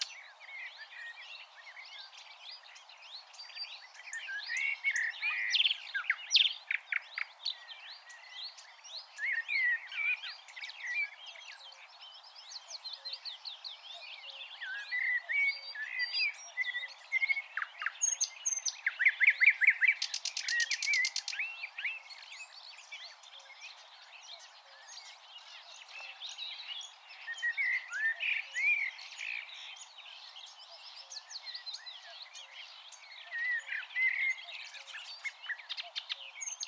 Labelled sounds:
Thrush Nightingale (Luscinia luscinia)
- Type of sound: song